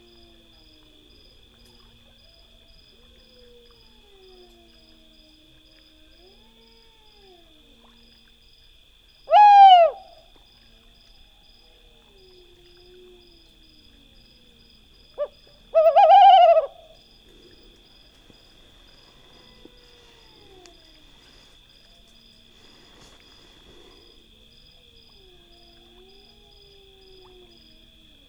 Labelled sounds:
Tawny Owl (Strix aluco)
- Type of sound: song